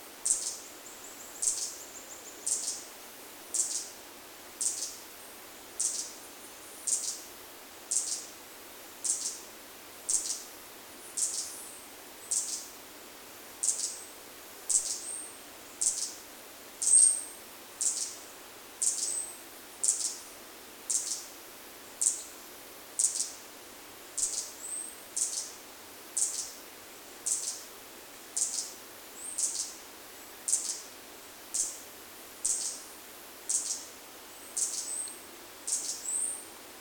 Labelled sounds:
Lesser Violetear (Colibri cyanotus)